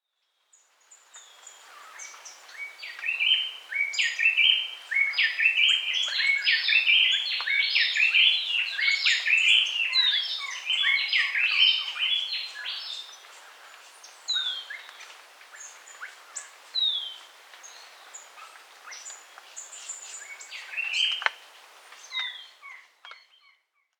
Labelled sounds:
Grey-breasted Wood Wren (Henicorhina leucophrys)
- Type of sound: duet, song
- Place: Finca Buenos Aires, Vereda Los Alpes, Recetor, Casanare, Colombia
- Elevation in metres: 2050
- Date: 2015-04-13 07:10
- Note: ID accurancy: 100%. Habitat: Low montane second growth forest. Distance to mic: 20 m. Tascam DR-100MKII, Tascam DR-100MKII, Sennheiser ME66 Reference: 150413_2363B